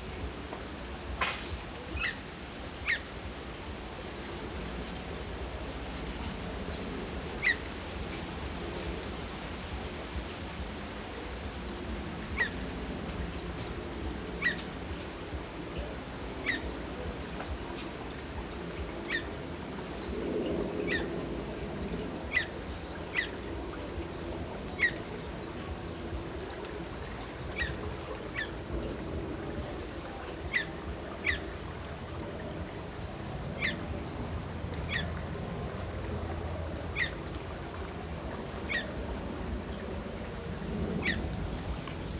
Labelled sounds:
Southern White-fringed Antwren (Formicivora grisea)
- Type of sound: call